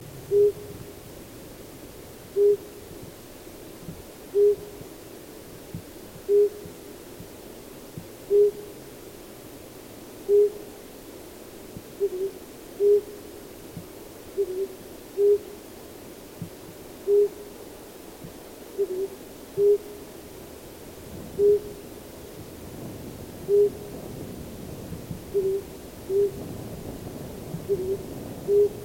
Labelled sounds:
Flammulated Owl (Psiloscops flammeolus)
- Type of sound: call
- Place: Buckhorn Campground, San Gabriel Mountains, Los Angeles County, California, United States
- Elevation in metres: 2000
- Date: 2014-05-28 22:01
- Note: Natural vocalizations on a north-facing slope with Jeffrey pine, white fir, incense cedar, sugar pine, and white alder. The bird was perched near the top of a Jeffrey pine about 20 meters above the ground. Equipment: Olympus LS-10S with a Telinga 22 inch dish and a Sennheiser ME62 microphone. Modifications to the file: none